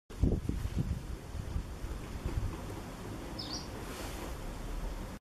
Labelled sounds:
Hume's Leaf Warbler (Phylloscopus humei)
- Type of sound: call
- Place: Great Britain, Dorset, England, United Kingdom
- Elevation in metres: 70
- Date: 2017-03-22 15:00